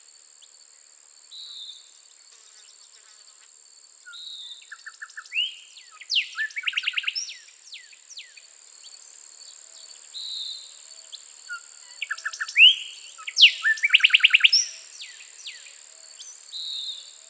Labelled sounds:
Sinaloa Wren (Thryophilus sinaloa)
- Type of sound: song